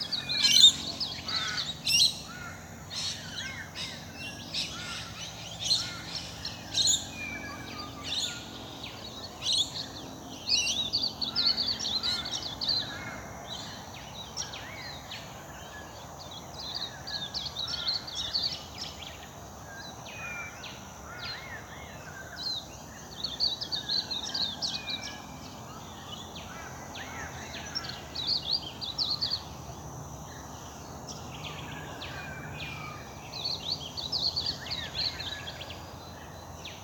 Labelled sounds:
Silvereye (Zosterops lateralis)
- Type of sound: song